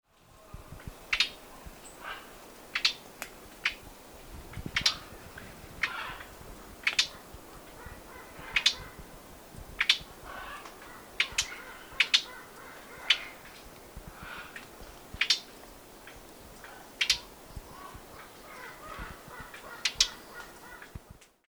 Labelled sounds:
Grey-breasted Wood Wren (Henicorhina leucophrys)
- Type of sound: call
- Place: BioAndina Reserve, Guasca, Cundinamarca, Colombia
- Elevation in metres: 2900
- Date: 2016-01-11 09:00